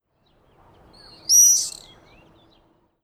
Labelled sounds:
Common Swift (Apus apus)
- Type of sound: flight call
- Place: Ribeira de Pena e Santo Aleixo de Além-Tâmega (near Ribeira de Pena), Ribeira de Pena, Vila Real, Portugal
- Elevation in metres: 460
- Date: 2023-07-19 6:55
- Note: Near the colony (in a residential house)